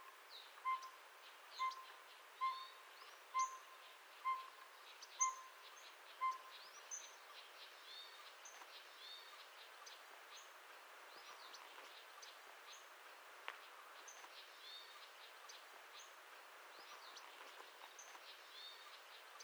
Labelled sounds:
Northern Pygmy Owl (Glaucidium californicum)
- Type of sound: song